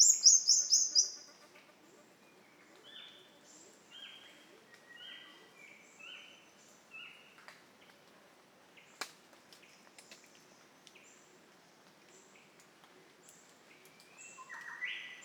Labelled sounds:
Mistletoebird (Dicaeum hirundinaceum)
- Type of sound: song